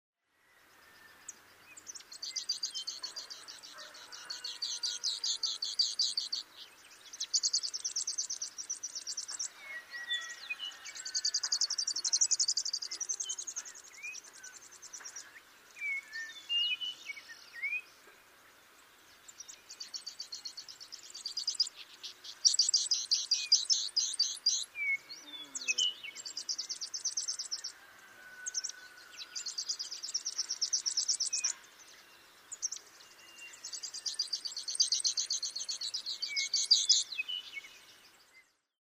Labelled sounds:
Grassland Yellow Finch (Sicalis luteola)